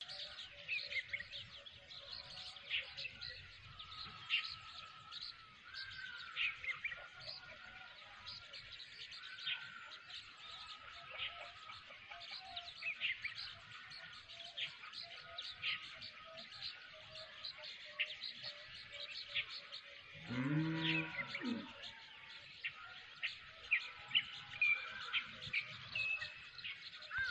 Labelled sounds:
Bronze Mannikin (Spermestes cucullata)
- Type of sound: call
- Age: adult
- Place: Mandegee farm, oloitoktok, Kenya
- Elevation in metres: 1500
- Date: 2020-12-07 8:39